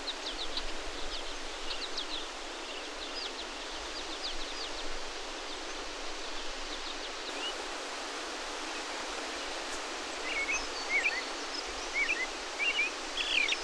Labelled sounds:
American Robin (Turdus migratorius)